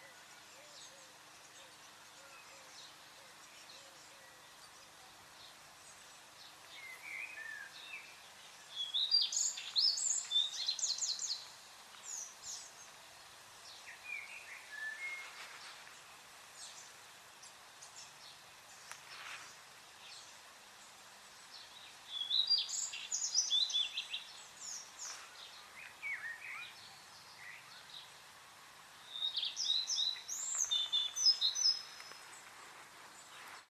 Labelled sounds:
Common Redstart (Phoenicurus phoenicurus)
- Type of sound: song